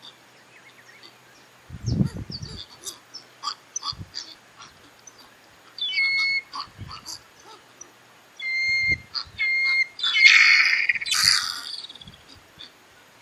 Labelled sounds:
Whistling Heron (Syrigma sibilatrix)